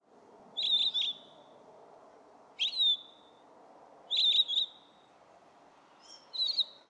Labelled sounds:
Pine Grosbeak (Pinicola enucleator)
- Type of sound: call
- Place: Gammbåtlänningen, Västerbottens län, Sweden
- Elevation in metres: 10
- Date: 2019-10-24 08:30